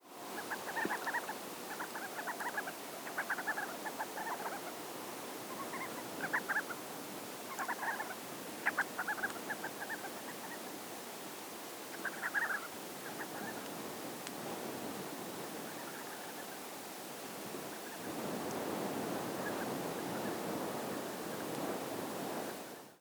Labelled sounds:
Crowned Sandgrouse (Pterocles coronatus)
- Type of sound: flight call
- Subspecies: atratus
- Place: Shahrebabak, Kerman Province, Iran
- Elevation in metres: 1700
- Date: 2019-12-06 10:00